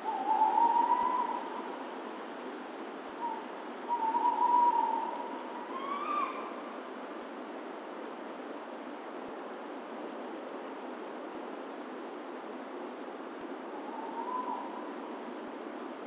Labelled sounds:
Tawny Owl (Strix aluco)
- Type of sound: call